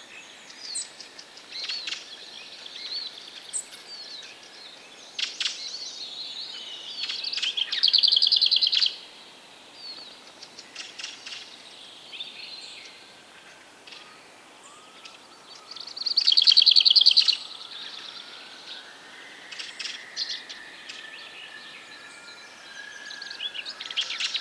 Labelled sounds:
Lesser Whitethroat (Curruca curruca)
- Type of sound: song